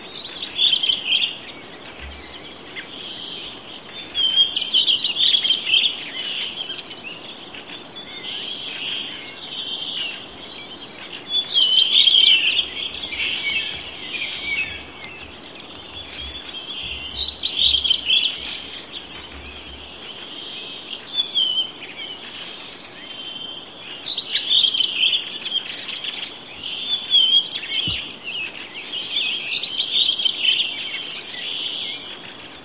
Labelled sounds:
Redwing (Turdus iliacus)
- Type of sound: song
- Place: Straumsbukta, Norway
- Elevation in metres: 25
- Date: 2011-05-10 08:00